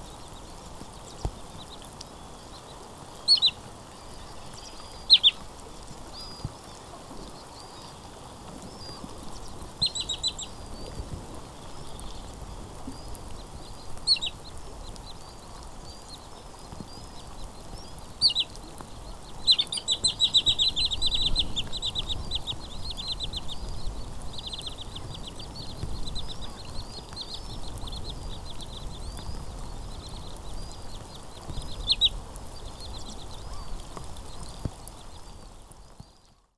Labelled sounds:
Wood Sandpiper (Tringa glareola)